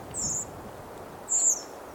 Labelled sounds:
Redwing (Turdus iliacus)
- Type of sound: call
- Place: Kuusamo, Koillismaa, Northern Ostrobothnia, Finland
- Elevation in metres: 260
- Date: 2019-05-23 13:30
- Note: ME66+H5, +10dB